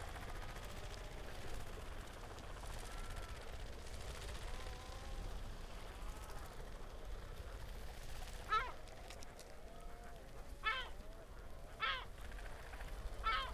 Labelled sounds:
Atlantic Puffin (Fratercula arctica)
- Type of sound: call